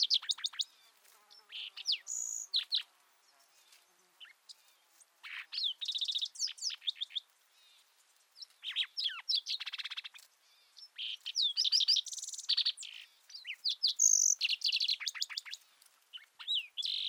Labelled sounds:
Green-tailed Towhee (Pipilo chlorurus)
- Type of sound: song